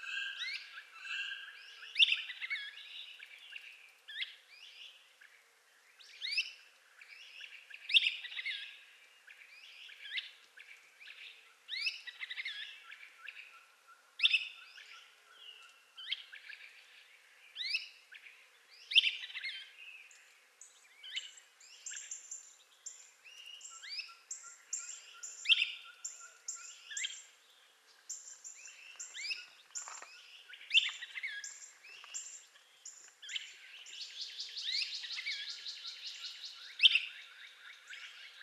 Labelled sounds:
Nutting's Flycatcher (Myiarchus nuttingi)
- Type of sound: dawn song